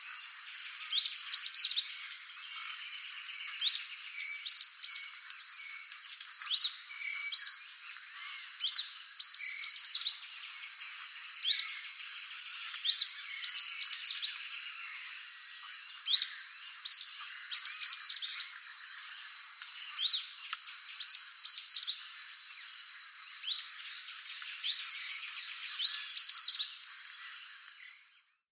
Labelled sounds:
Social Flycatcher (Myiozetetes similis)
- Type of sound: song
- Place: Reserva Ecológica de Guapi Açu (REGUA), RJ, Brazil
- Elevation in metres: 30
- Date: 2015-08-26 06:00